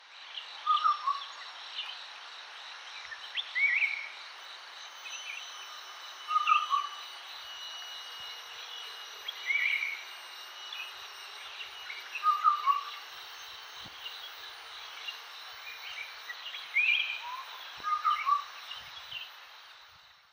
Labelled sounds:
Streak-breasted Scimitar Babbler (Pomatorhinus ruficollis)
- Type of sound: song
- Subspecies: beaulieui
- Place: Nakai Neua, Khammouane, Laos
- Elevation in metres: 650
- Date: 2021-07-12 06:30